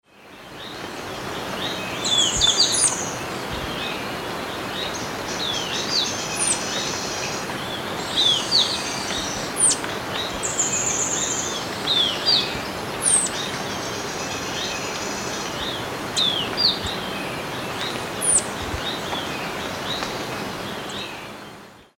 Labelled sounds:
Golden-faced Tyrannulet (Zimmerius chrysops)
- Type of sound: call
- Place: Carchi: 4 km SE Maldonado, Ecuador
- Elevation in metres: 1770
- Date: 2002-02-03 06:35